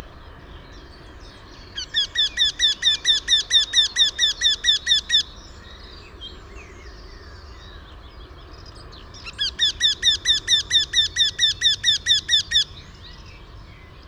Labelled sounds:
Eurasian Wryneck (Jynx torquilla)
- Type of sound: song
- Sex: male
- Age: adult
- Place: Neckartailfingen, Ziegelhalde, Stuttgart, Baden-Württemberg, Germany
- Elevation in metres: 320
- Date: 2023-04-30 8:00